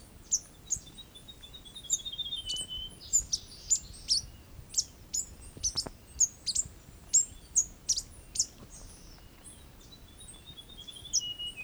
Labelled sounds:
Plushcap (Catamblyrhynchus diadema)
- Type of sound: song